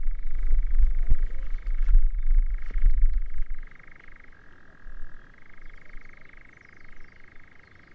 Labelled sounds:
European Nightjar (Caprimulgus europaeus)
- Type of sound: song
- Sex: male
- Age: adult
- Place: Plévin, Côtes-d'Armor, Bretagne, France
- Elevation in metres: 190
- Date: 2020-05-16 22:30